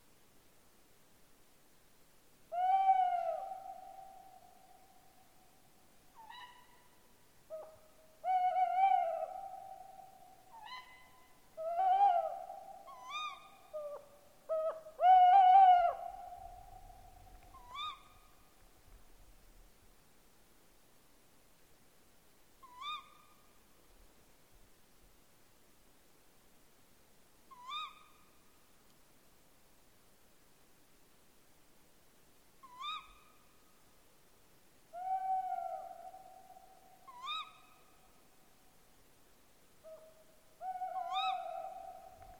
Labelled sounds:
Tawny Owl (Strix aluco)